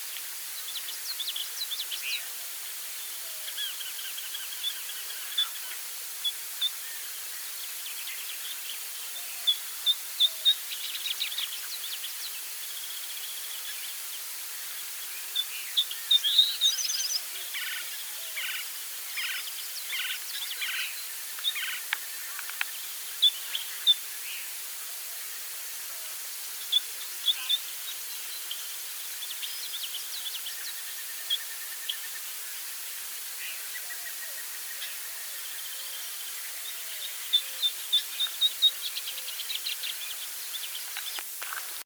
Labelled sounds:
Abert's Towhee (Melozone aberti)
- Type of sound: song